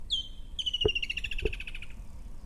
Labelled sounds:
Woodland Kingfisher (Halcyon senegalensis)
- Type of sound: song
- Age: adult
- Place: Wild Fig Farm, Wild Fig Country Estate, South Africa
- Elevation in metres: 900
- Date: 2018-12-31 10:00